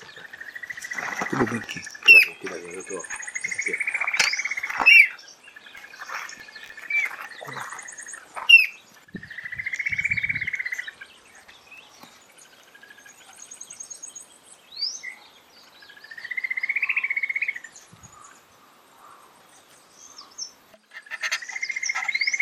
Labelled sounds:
Great Xenops (Megaxenops parnaguae)
- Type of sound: song